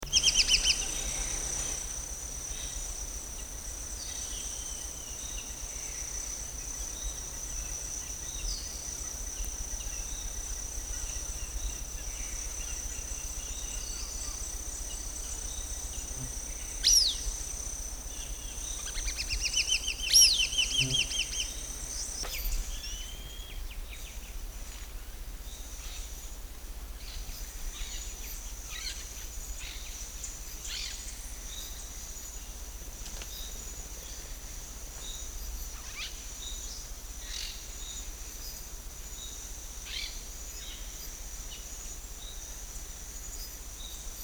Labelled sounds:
Green-backed Becard (Pachyramphus viridis)
- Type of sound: song
- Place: Bahia; Una, Ecoparque, Brazil
- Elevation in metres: 50
- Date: 2004-03-10
- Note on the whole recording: Previously published on AVoCet as AV10274. Certainty: 100%. ID determined by: seen. GPS: estimate from Google Earth. Habitat: overgrown rubber plantation. could be calls